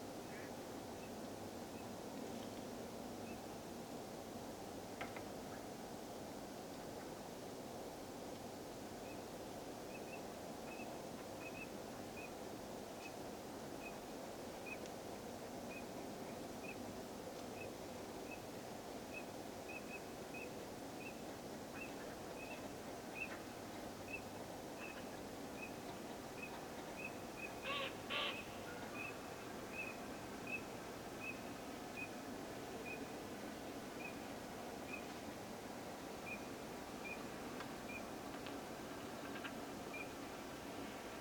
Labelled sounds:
Eurasian Teal (Anas crecca)
- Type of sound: flight call, nocturnal flight call
- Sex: female, male
- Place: Les Molières, Essonne, Île-de-France, France
- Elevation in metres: 170
- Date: 2020-04-04 03:00